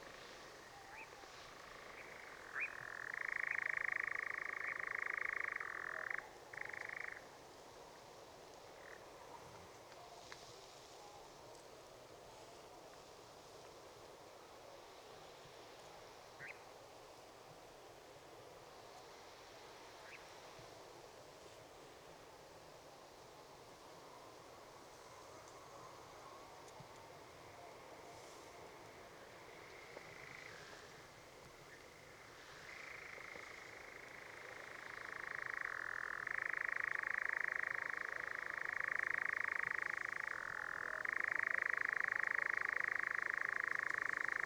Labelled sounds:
European Nightjar (Caprimulgus europaeus)
- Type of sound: call, flight call
- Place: Rochefort-en-Yvelines, Yvelines, Île-de-France, France
- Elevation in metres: 110
- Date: 2020-05-16 21:00